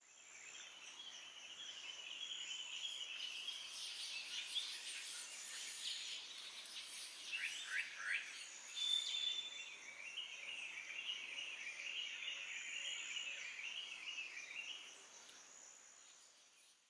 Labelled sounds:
Grey Longbill (Macrosphenus concolor)
- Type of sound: song
- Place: Parc National de la Forêt du Banco, Abidjan, Ivory Coast
- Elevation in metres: 30
- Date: 2015-08-01 08:00